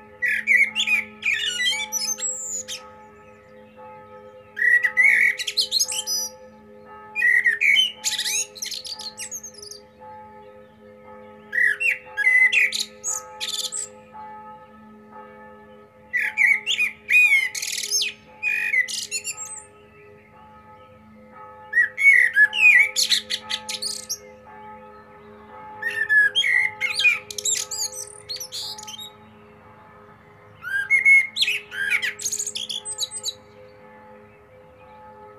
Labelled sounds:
Common Blackbird (Turdus merula)
- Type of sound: song